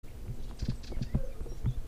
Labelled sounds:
Sardinian Warbler (Curruca melanocephala)
- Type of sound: call
- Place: lora del río, sevilla, andalucía, Spain
- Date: 2014-01-08